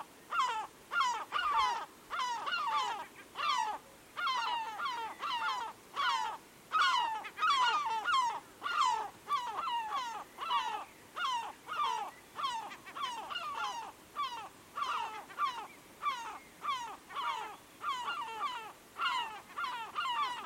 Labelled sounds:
European Herring Gull (Larus argentatus)
- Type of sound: call